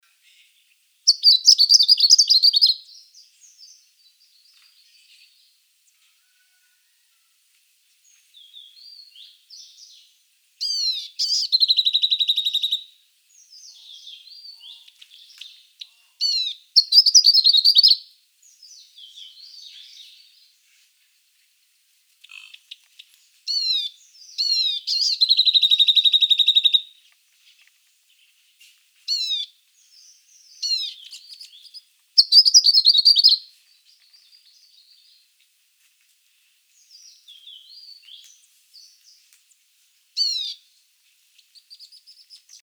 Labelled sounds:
Souimanga Sunbird (Cinnyris sovimanga)
- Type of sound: call, song
- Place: Berenty Private Reserve, Madagascar
- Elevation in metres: 30
- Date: 2012-11-05